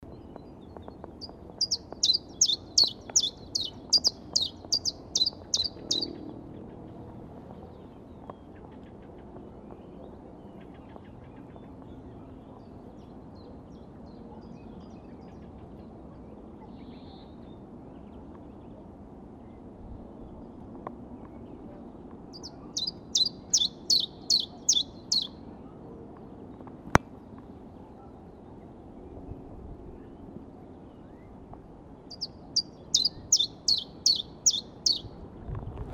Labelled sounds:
Common Chiffchaff (Phylloscopus collybita)
- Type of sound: song
- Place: Mykolaivs'kyi district, Lviv Oblast, Ukraine
- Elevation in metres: 240
- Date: 2019-04-14 18:30